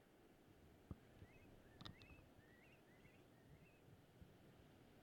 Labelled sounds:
Eurasian Curlew (Numenius arquata)
- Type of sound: call
- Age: adult
- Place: Isle of Rum, Scotland, United Kingdom
- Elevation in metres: 0
- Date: 2021-03-15 10:55